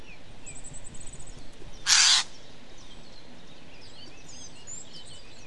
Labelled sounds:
Eurasian Jay (Garrulus glandarius)
- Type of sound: call
- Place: Gmina Szczawnica (near Szczawnica), nowotarski, małopolskie, Poland
- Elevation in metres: 550
- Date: 2018-05-31 06:00
- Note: (Automated SM2 recording)